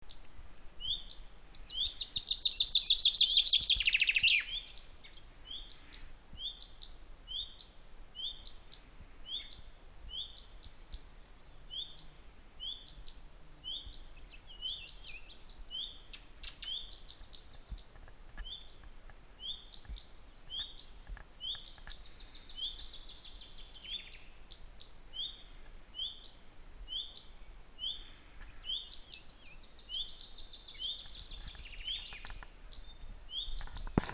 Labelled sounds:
Common Chaffinch (Fringilla coelebs)
- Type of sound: song
- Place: Pudasjärvi, Oulunkaari, Northern Ostrobothnia, Finland
- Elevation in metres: 300
- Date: 2019-06-20 03:30
- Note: Picea abies mixed with Pinus sylvestris